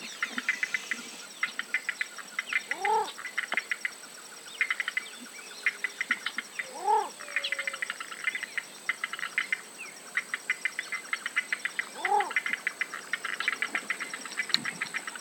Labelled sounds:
Least Bittern (Ixobrychus exilis)
- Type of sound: call, song
- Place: Wet pasture north of Trinidad, Beni dept., Bolivia
- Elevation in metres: 150
- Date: 2022-01-21 11:10